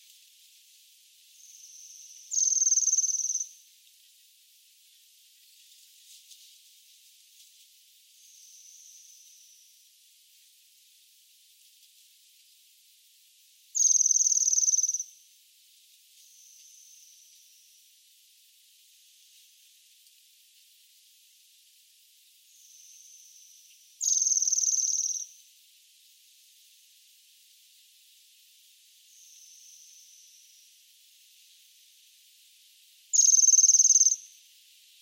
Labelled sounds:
White-sided Flowerpiercer (Diglossa albilatera)
- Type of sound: song
- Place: ACP Abra Patricia-Alto Nieva, San Martín, Peru
- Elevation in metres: 2300
- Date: 2015-07-01 16:00